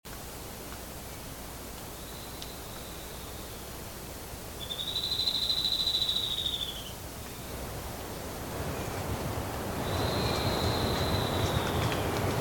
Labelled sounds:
Slaty-crowned Antpitta (Grallaricula nana)
- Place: Vereda La Esmeralda, Alto río Yurayaco, Colombia
- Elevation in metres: 1000
- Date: 2000-01-09